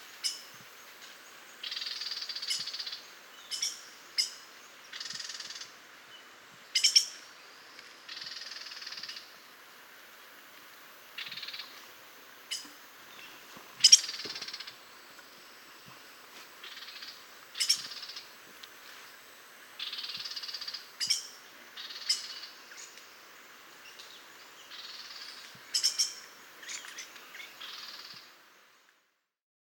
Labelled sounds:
Blue-black Grosbeak (Cyanoloxia cyanoides)
- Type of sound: call